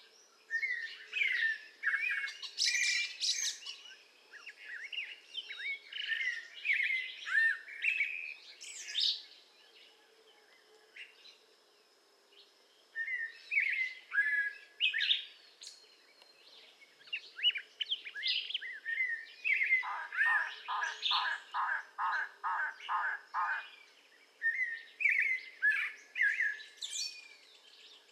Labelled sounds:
Rufous-backed Thrush (Turdus rufopalliatus)
- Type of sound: song